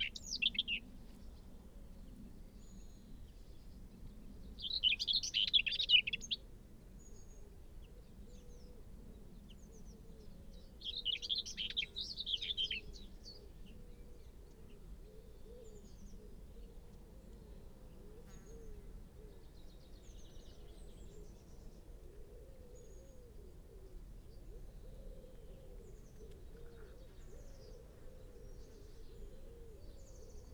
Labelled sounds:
Common Whitethroat (Curruca communis)
- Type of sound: song